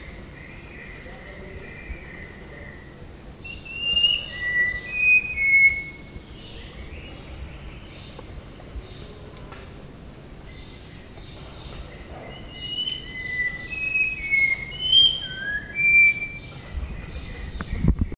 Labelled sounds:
Sooty-capped Babbler (Malacopteron affine)
- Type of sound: song